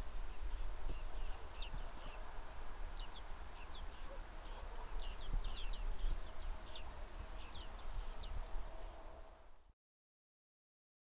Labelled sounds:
Bearded Reedling (Panurus biarmicus)
- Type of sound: flight call